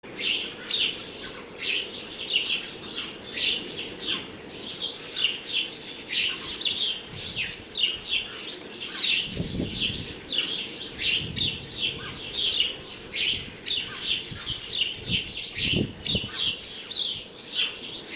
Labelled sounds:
House Sparrow (Passer domesticus)
- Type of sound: call
- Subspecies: bactrianus
- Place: Alat District, Bukhara Province, Uzbekistan
- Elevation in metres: 190
- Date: 2014-05-09 13:00